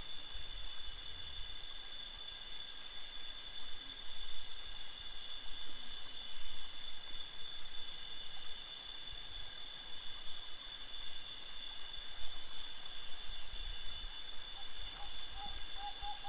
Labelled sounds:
Rufescent Screech Owl (Megascops ingens)
- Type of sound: song